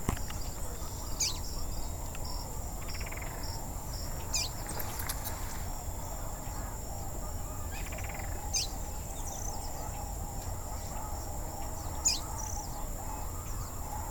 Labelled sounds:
Large-billed Seed Finch (Sporophila crassirostris)
- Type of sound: call
- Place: Majagual, Esmeraldas, Ecuador
- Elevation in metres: 4
- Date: 2016-12-22 08:00